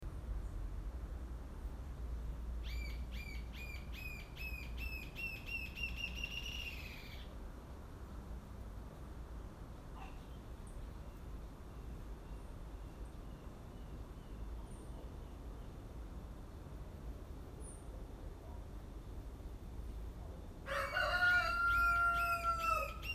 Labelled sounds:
Rufous-tailed Jacamar (Galbula ruficauda)
- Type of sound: song
- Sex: male
- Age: adult
- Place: Pium, Parnamirim, Rio Grande do Norte, Brazil
- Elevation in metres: 40
- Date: 2019-05-22 07:00